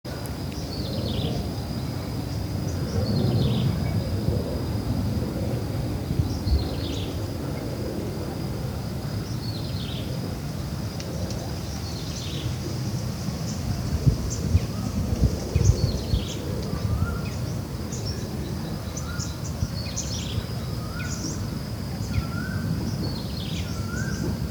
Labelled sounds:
Yellow-bellied Prinia (Prinia flaviventris)
- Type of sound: song
- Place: Tambon Sai Ma, Amphoe Mueang Nonthaburi, Chang Wat Nonthaburi, Thailand
- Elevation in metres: 10
- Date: 2017-12-20 8:30